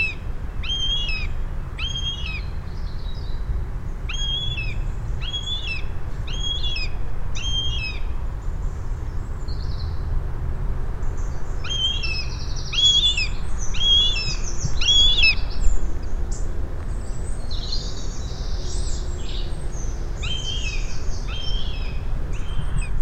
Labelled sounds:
Common Buzzard (Buteo buteo)
- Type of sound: call